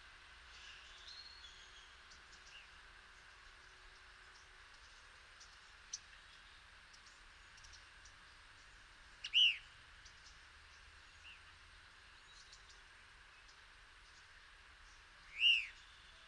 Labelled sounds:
Cassin's Kingbird (Tyrannus vociferans)
- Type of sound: call